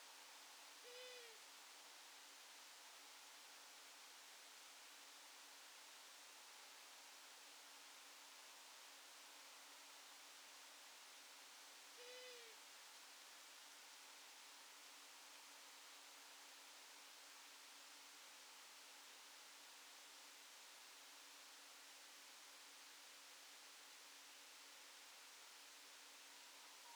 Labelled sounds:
Long-eared Owl (Asio otus)
- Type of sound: song
- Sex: female
- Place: Hov, Uppsala, Uppsala län, Sweden
- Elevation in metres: 30
- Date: 2024-03-12 21:01